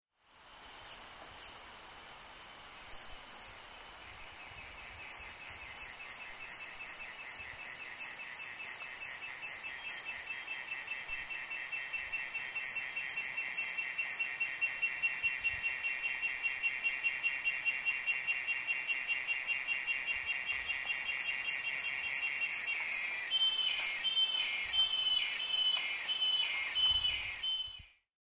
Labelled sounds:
Blue-chested Hummingbird (Polyerata amabilis)
- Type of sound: song
- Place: RNA El Paujil, Santander, Colombia
- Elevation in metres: 310
- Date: 2011-02-03 10:00